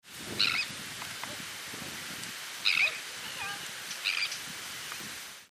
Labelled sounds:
Sandwich Tern (Thalasseus sandvicensis)
- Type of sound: call
- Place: Cavallino-Treporti (near Ca' Savio), Province of Venice, Veneto, Italy
- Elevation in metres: 0
- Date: 2013-05-22 16:00